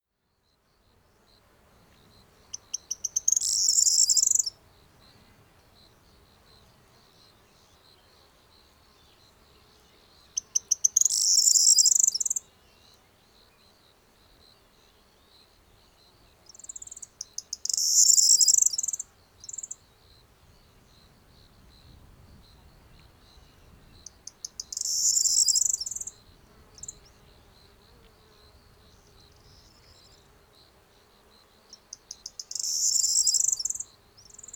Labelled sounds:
Corn Bunting (Emberiza calandra)
- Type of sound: song
- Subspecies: calandra
- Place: Hammam Bourguiba, Ain Draham, Jendouba, Tunisia
- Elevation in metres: 190
- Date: 2015-05-14 09:00